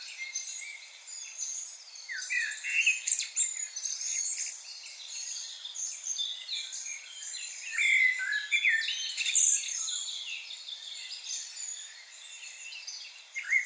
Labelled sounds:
Common Blackbird (Turdus merula)
- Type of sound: song